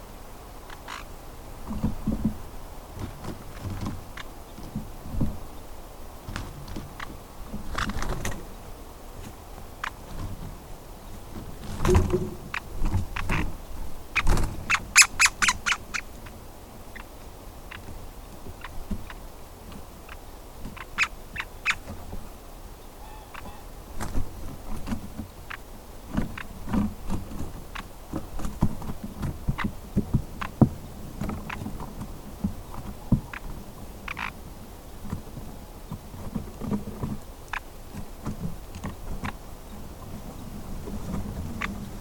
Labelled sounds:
Great Spotted Woodpecker (Dendrocopos major)
- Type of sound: call